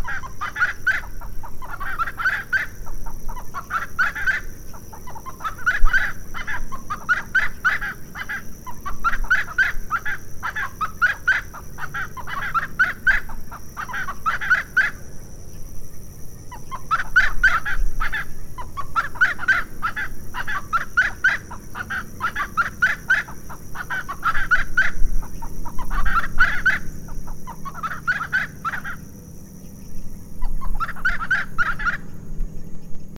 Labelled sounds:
Grey-cowled Wood Rail (Aramides cajaneus)